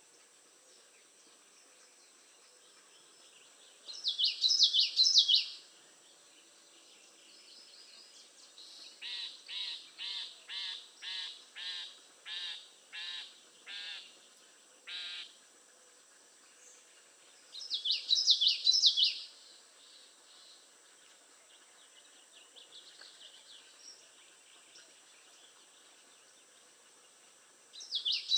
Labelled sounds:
American Yellow Warbler (Setophaga aestiva)
- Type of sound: song